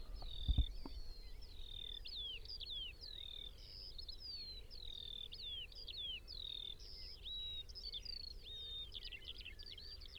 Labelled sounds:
Eurasian Skylark (Alauda arvensis)
- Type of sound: song
- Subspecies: arvensis
- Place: Ryedale District (near West Lutton), North Yorkshire, England, United Kingdom
- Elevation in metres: 90
- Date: 2022-06-02 07:48